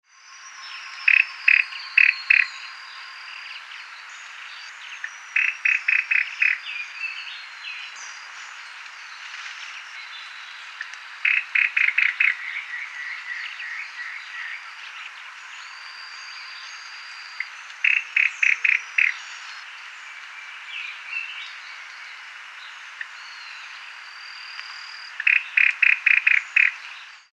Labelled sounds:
Ochre-faced Tody-Flycatcher (Poecilotriccus plumbeiceps)
- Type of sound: song
- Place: PP Mocona, Misiones, Argentina